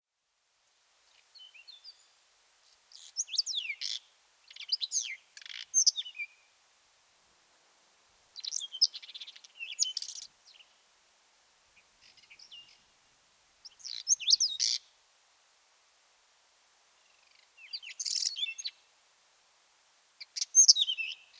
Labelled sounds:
Whinchat (Saxicola rubetra)
- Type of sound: song
- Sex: male
- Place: Puhatu, Alutaguse Rural Municipality, Ida-Viru maakond, Estonia
- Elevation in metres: 40
- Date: 2023-05-01 21:00